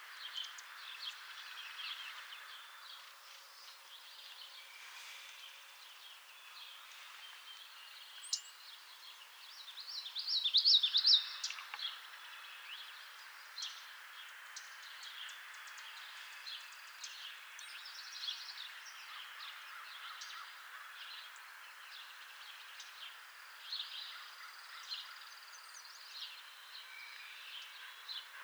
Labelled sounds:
Common Yellowthroat (Geothlypis trichas)
- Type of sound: song